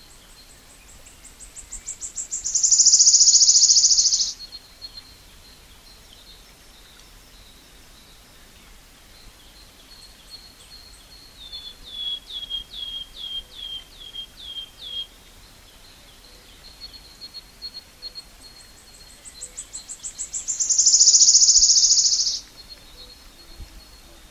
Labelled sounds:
Wood Warbler (Phylloscopus sibilatrix)